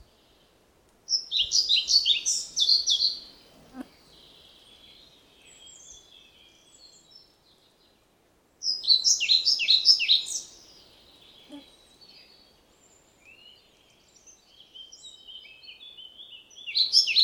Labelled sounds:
European Pied Flycatcher (Ficedula hypoleuca)
- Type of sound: song
- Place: Kampinos National Park, Gmina Brochów, Powiat sochaczewski, mazowieckie, Poland
- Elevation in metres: 70
- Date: 2018-05-30 06:00